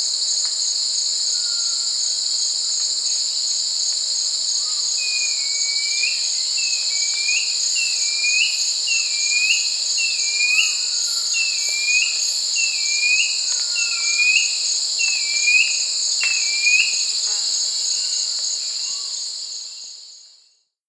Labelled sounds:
Cinereous Mourner (Laniocera hypopyrra)
- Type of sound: song